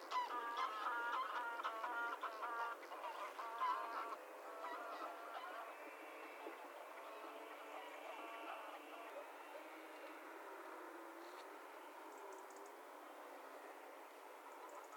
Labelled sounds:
Greylag Goose (Anser anser)